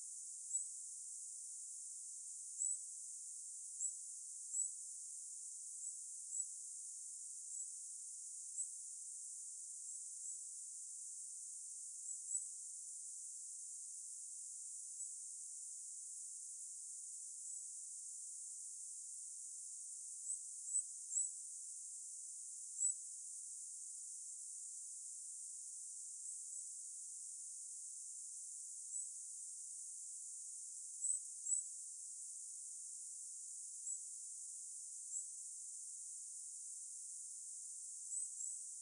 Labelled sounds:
Goldcrest (Regulus regulus)
- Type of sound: call